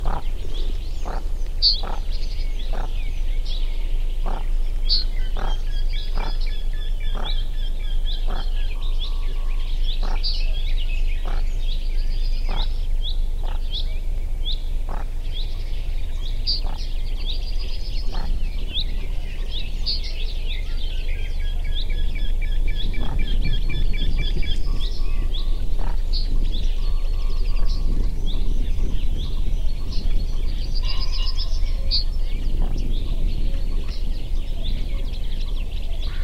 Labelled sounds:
Common Merganser (Mergus merganser)
- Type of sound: song
- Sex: female, male
- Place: Mörkö, Södermanland, Sweden
- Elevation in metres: 0
- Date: 2020-05-15 05:02
- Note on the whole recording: Several couples engaged in flirting and turf warfare